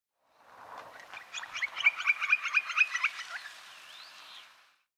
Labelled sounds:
Campo Flicker (Colaptes campestris)
- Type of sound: call
- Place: Pampa de Achala, Córdoba, Argentina
- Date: 2013-10-26 12:00